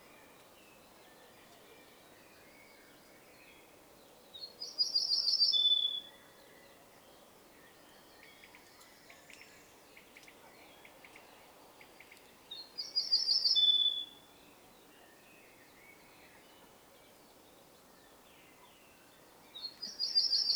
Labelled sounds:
Ortolan Bunting (Emberiza hortulana)
- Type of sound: song